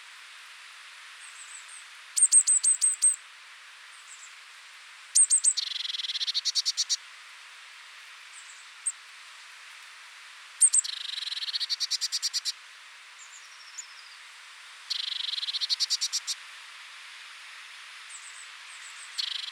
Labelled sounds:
Eurasian Blue Tit (Cyanistes caeruleus)